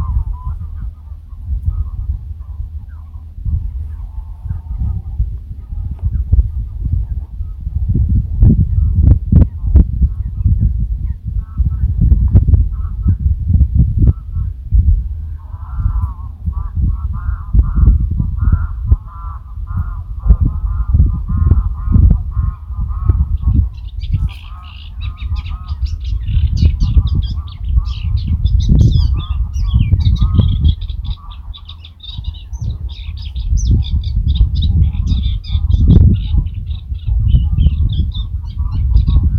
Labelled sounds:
Moustached Warbler (Acrocephalus melanopogon)
- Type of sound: song